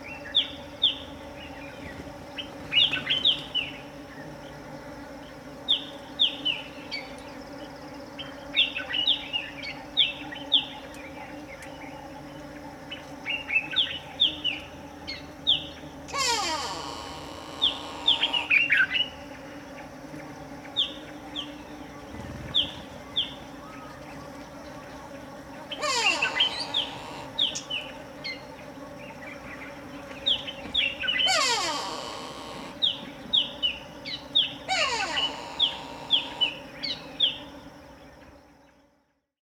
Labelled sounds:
Grey Go-away-bird (Crinifer concolor)
- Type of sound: call